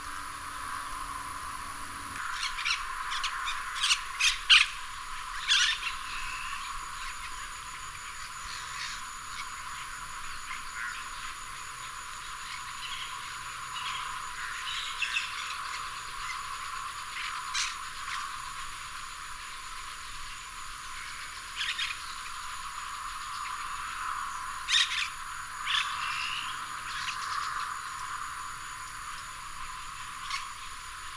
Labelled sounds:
Olive-throated Parakeet (Eupsittula nana)
- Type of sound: call, flight call
- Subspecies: astec
- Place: Barra de Tecolutla, Tecolutla Municipality, Veracruz, Mexico
- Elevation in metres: 10
- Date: 2007-06-01 16:00